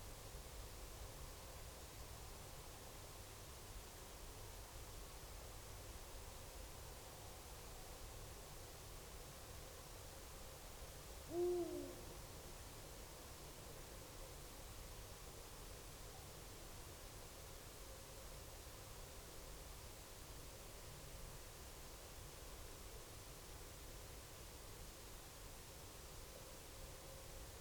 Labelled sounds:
Eurasian Eagle-Owl (Bubo bubo)
- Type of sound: song